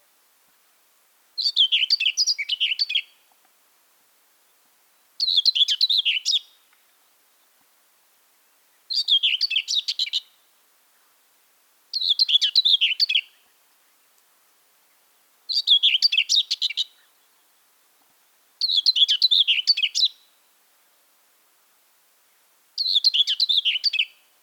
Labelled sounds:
Common Whitethroat (Curruca communis)
- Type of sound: song